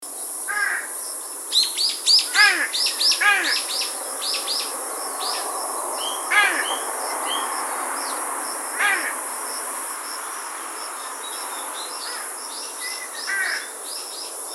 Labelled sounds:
Large-billed Crow (Corvus macrorhynchos)
- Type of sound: call
- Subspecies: connectens
- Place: Ishigaki (2), Okinawa Prefecture, Japan
- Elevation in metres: 10
- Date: 2013-06-11 15:00
- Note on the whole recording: The Large-billed Crows on Ishigaki are supposedly different to others treated within subsp connectens, though the differences, if any, appear to be minor (or at least not obvious)